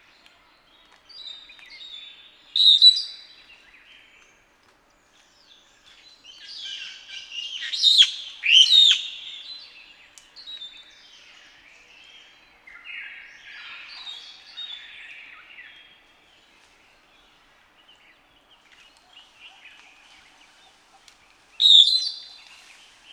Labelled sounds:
Yellow-fronted Parrot (Poicephalus flavifrons)
- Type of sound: call